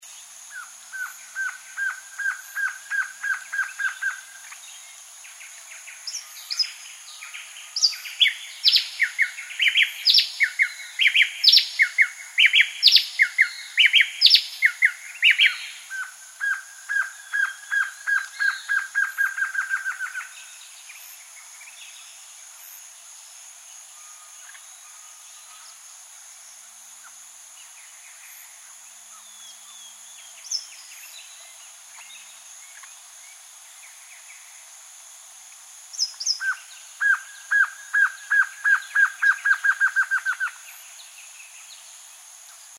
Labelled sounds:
Glossy Antshrike (Sakesphorus luctuosus)
- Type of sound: song
- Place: Careiro da Varzea, AM, Brazil
- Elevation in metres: 20
- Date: 2006-01-29 09:00
- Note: Song from male